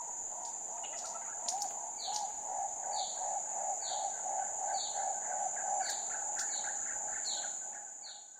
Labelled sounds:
White-tailed Ant Thrush (Neocossyphus poensis)
- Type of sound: flight call
- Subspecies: poensis
- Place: Forêt classée du Mont Tonkoui, Man, Montagnes District, Ivory Coast
- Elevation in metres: 1100
- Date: 2022-01-24 09:00